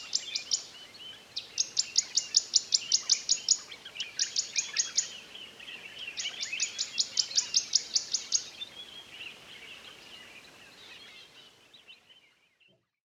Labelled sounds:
Tawny-flanked Prinia (Prinia subflava)
- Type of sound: song